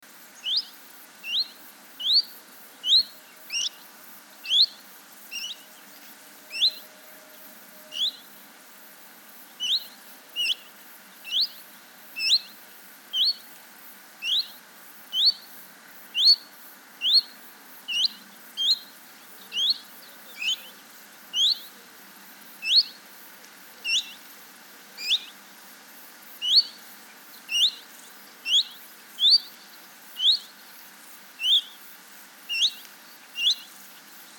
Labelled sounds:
Common Redstart (Phoenicurus phoenicurus)
- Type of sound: call
- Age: juvenile
- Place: Forêt Domaniale des Trois Pignons (near Arbonne-la-Forêt), Seine-et-Marne, Île-de-France, France
- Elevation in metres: 70
- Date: 2013-08-30 11:00
- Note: An indenpendent juvenile. Its calls are quite irregular. Difficult to distinguish from Phylloscopus collybita, when they don't insert the "tec tec" calls between "huit ...... huit"! But it was really a phoenicurus phoenicurus juvenile, easy to see, perched 15m from me